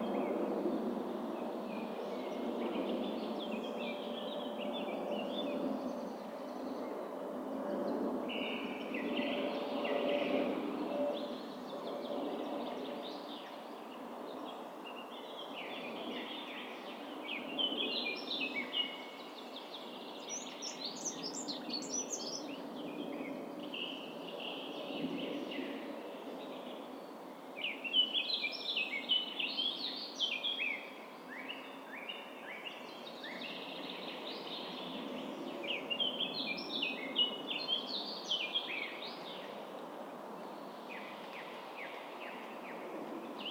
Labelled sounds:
Dunnock (Prunella modularis)
- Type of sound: song